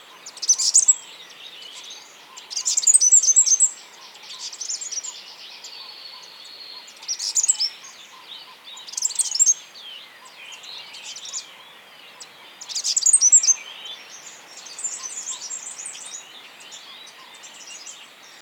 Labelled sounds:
Southern Double-collared Sunbird (Cinnyris chalybeus)